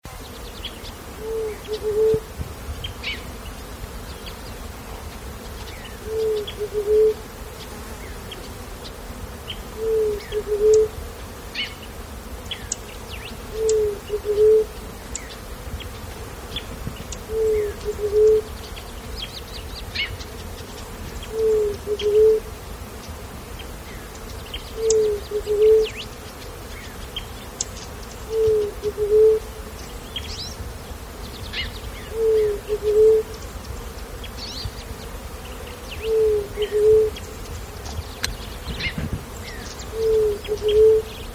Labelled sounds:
Yungas Dove (Leptotila megalura)
- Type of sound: song
- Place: Catamarca: Chamorro, Argentina
- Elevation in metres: 1650
- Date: 2022-11-28 08:11